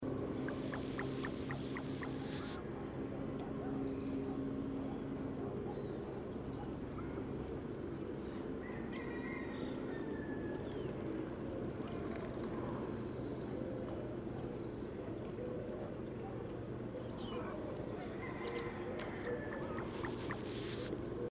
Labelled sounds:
Shiny Cowbird (Molothrus bonariensis)
- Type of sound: song
- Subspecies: minimus
- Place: Durants, Saint James, Barbados
- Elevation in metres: 20
- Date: 2019-08-25 07:00